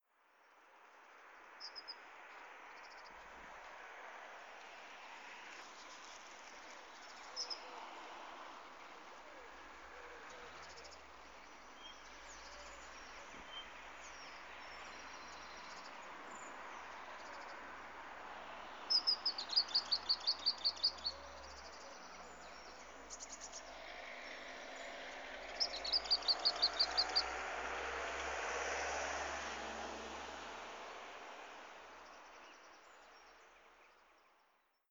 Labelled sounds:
Dunnock (Prunella modularis)
- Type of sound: song
- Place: Heule Goethalslaan (near Kortrijk), West Flanders, Flanders, Belgium
- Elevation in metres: 20
- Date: 2014-03-04 09:00